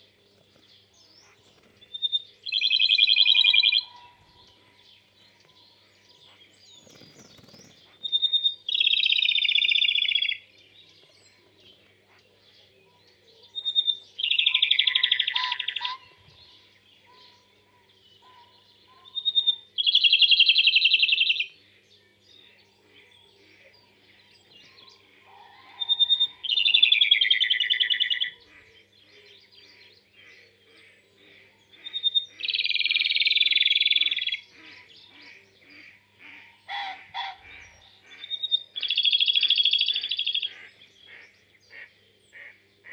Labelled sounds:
Rufous-tailed Robin (Larvivora sibilans)
- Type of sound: song